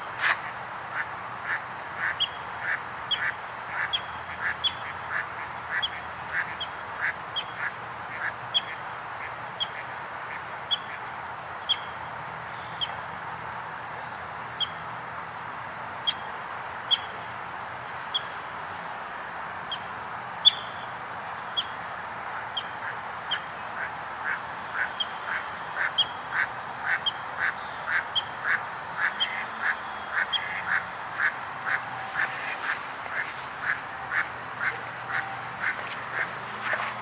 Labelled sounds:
Mallard (Anas platyrhynchos)
- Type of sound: call